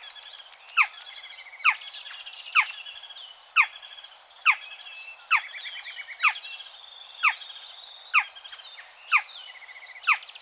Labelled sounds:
Junin Tapaculo (Scytalopus gettyae)
- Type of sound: song